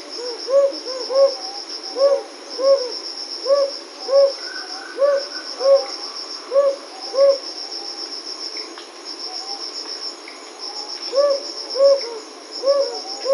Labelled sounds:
Northern Boobook (Ninox japonica)
- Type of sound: song